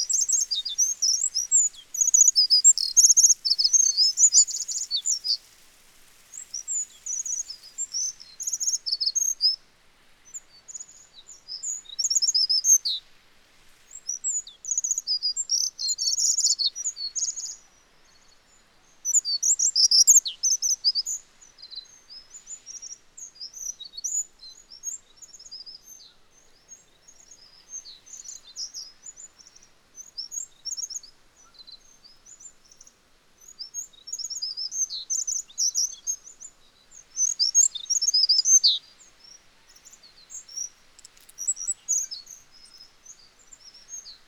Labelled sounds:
Plumbeous Water Redstart (Phoenicurus fuliginosus)
- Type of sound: song